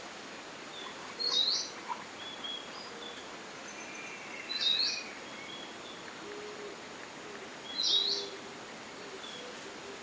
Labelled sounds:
Forest Elaenia (Myiopagis gaimardii)
- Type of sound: call
- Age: adult
- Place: Taquaral de Goiás, Taquaral de Goiás, Goiás, Brazil
- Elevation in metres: 750
- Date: 2022-06-26 8:13